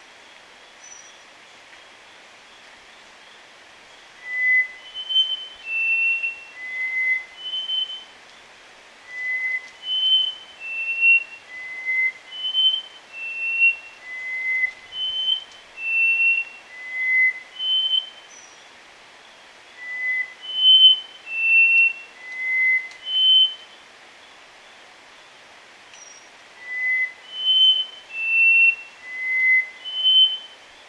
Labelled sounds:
Chestnut-breasted Wren (Cyphorhinus thoracicus)
- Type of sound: song